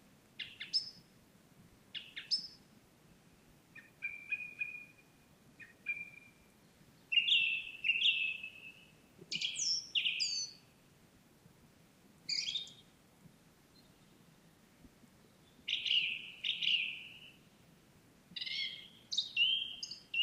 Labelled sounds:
Song Thrush (Turdus philomelos)
- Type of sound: song